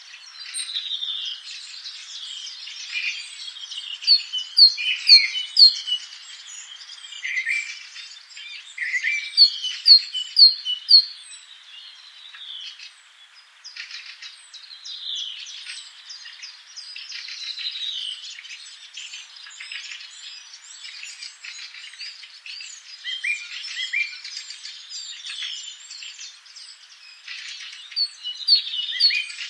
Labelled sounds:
Song Thrush (Turdus philomelos)
- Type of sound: song